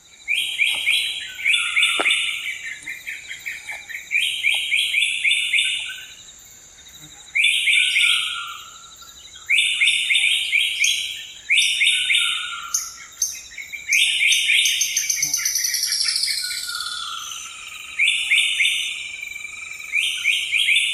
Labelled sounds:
Dusky Long-tailed Cuckoo (Cercococcyx mechowi)
- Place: Bakoumba, Lekoko, Haut-Ogooue, Gabon
- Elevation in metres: 600
- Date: 2021-10-07 09:07
- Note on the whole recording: Several individuals, moving on branches under the canopy strata